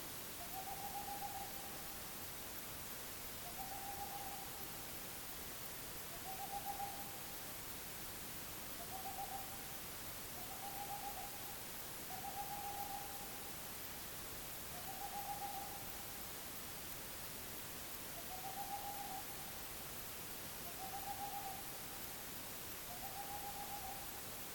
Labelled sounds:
Boreal Owl (Aegolius funereus)
- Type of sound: song